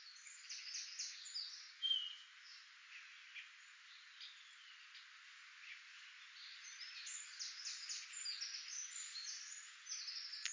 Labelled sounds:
Western Jackdaw (Coloeus monedula)